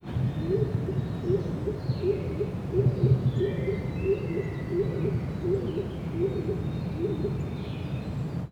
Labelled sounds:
Stock Dove (Columba oenas)
- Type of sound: song
- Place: Main-Spessart (near Burgjoß), Lower Franconia, Bavaria, Germany
- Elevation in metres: 440
- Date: 2022-03-25 10:30